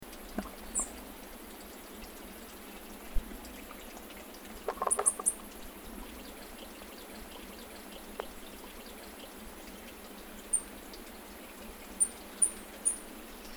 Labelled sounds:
Turquoise Tanager (Tangara mexicana)
- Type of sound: call
- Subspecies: brasiliensis
- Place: Estação Veracruz, Porto Seguro, BA, Brazil
- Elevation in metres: 70
- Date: 2012-10-19 07:00
- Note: FNJV 30034 - Casa da Floresta